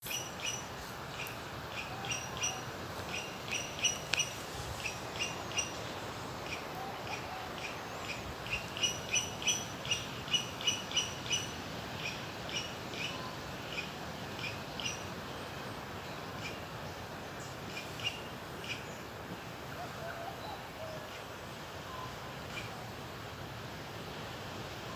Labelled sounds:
Raja Shelduck (Radjah radjah)
- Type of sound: call
- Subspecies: rufitergum
- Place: Moth Block (Casuarina Coastal Reserve Land Care Group) (near Tiwi), Darwin Municipality, Northern Territory, Australia
- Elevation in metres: 10
- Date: 2021-10-08 08:07